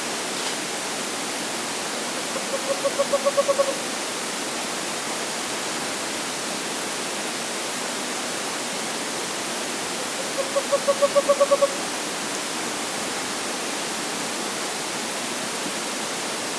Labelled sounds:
Western Screech Owl (Megascops kennicottii)
- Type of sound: call
- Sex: female, male
- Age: adult
- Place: Rubio Canyon, Altadena, San Gabriel Mountains, Los Angeles County, California, United States
- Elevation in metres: 550
- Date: 2020-03-27 19:45
- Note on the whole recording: Male bouncing ball calls. Higher-pitched female bouncing ball calls are also audible. Soft, downward-slurring female solicitation calls are also audible. At 0:54, male and female bouncing ball calls occur in a crescendo, followed immediately by higher-pitched squealing for about two seconds, strongly suggesting that the birds mated. Many seconds later, at about 1:47, low SNR, low-frequency, monotonic male calls resume near the end of the recording. Habitat: canyon floor with canyon live oak, California bay, and chaparral. The time was about 40 minutes after local sunset. Equipment: Sony PCM-M10 recorder and a Senneiser ME67 microphone. Edits to the file trimmed at both ends and normalized to -3 dB